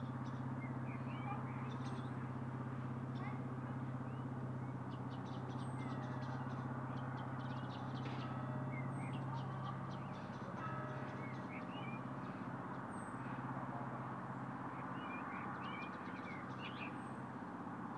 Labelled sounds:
Common Blackbird (Turdus merula)